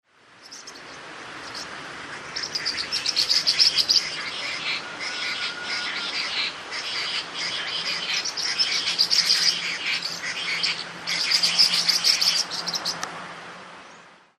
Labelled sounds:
Fasciated Wren (Campylorhynchus fasciatus)
- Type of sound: song
- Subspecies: pallescens
- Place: Malacatos, Loja, Ecuador
- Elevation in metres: 1500
- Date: 2015-04-03 11:00
- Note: Recorded in the middle of the town